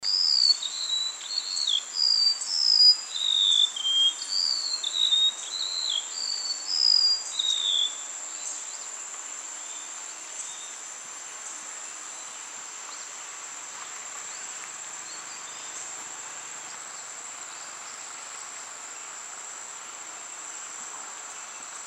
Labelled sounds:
Golden-bellied Gerygone (Gerygone sulphurea)
- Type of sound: song
- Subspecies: sulphurea
- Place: North Siberut, Kepulauan Mentawai, West Sumatra, Indonesia
- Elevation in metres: 50
- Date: 2019-08-24 08:27
- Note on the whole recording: 2 cuts combined